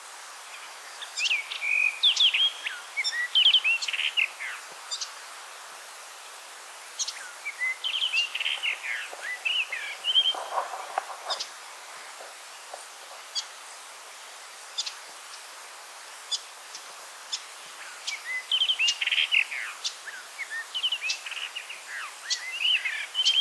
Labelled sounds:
Common Rock Thrush (Monticola saxatilis)
- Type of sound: song
- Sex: male
- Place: Valleraugue, Gard, Occitanie, France
- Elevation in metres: 1400
- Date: 2017-07-14 10:00